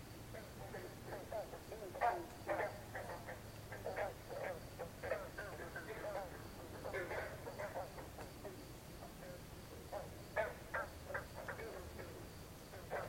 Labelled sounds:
Bronze Frog (Aquarana clamitans)
- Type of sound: advertisement call